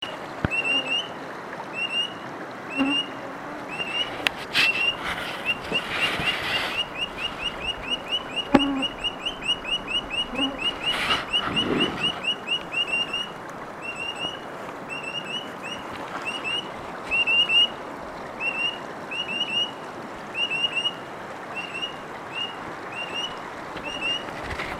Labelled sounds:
Grey-tailed Tattler (Tringa brevipes)
- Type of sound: alarm call, call
- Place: Momskiy Natsional'nyy Ulus, Sakha Republic, Russian Federation
- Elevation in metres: 1200
- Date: 2021-06-27 09:00